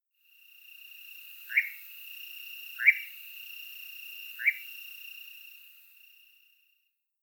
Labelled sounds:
European Nightjar (Caprimulgus europaeus)
- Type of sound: call
- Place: Saint-Bonnet-Tronçais, Allier, Auvergne, France
- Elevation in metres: 260
- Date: 2017-08-03 23:15